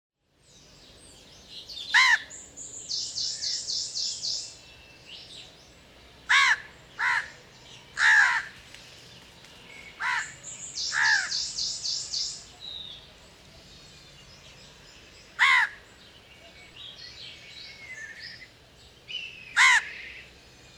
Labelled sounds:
House Crow (Corvus splendens)
- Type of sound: call
- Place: Srinagar--Shankaracharya Forest, Jammu and Kashmir, India
- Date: 2019-07-05 5:25